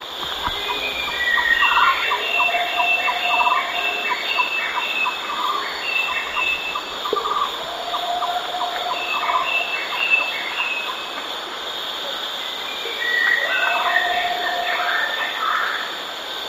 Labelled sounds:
Yellow-crowned Barbet (Psilopogon henricii)
- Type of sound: song
- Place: Taman Negara, Pahang, Malaysia
- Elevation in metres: 100
- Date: 2013-09-10 10:00